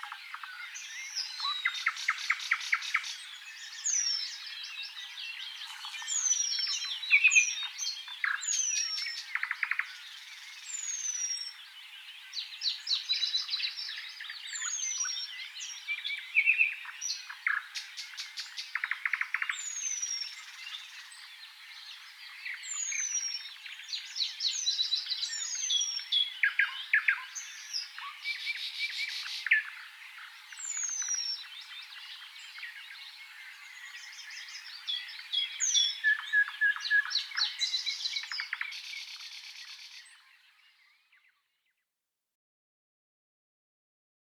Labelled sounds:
Eurasian Penduline Tit (Remiz pendulinus)
- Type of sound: call